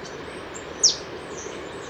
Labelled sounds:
Marsh Tit (Poecile palustris)
- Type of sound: call
- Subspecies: dresseri
- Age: adult
- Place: Newcastleton, Scottish Borders, Scotland, United Kingdom
- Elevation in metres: 100
- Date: 2024-03-04 10:00
- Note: Single call of an individual from a resident pair feeding in woodland